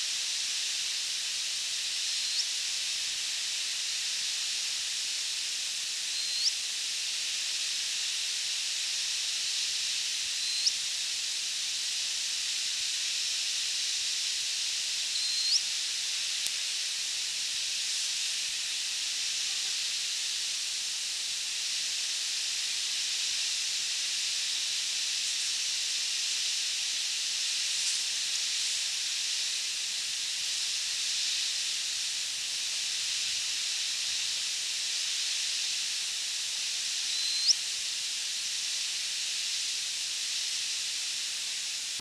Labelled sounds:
Scribble-tailed Canastero (Asthenes maculicauda)
- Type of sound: call
- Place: Pongo, La Paz Department, Bolivia
- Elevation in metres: 3700
- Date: 1992-01-03 10:30